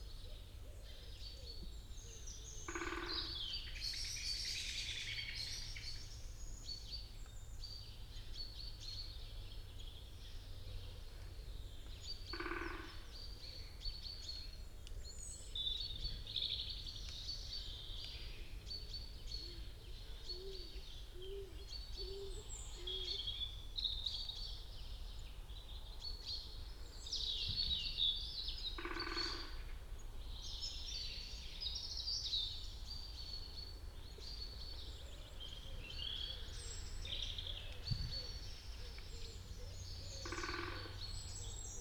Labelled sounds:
Great Spotted Woodpecker (Dendrocopos major)
- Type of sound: drumming
- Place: Ryedale District (near West Lutton), North Yorkshire, England, United Kingdom
- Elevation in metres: 110
- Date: 2014-02-17 07:37
- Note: Great spotted woodpecker drumming ... not filtered ... parabolic